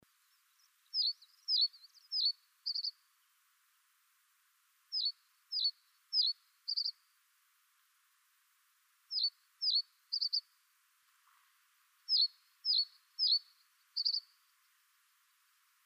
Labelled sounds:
Common Reed Bunting (Emberiza schoeniclus)
- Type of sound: song
- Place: Chevington Pools, Northumberland, United Kingdom
- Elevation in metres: 2
- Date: 2012-05-30 15:00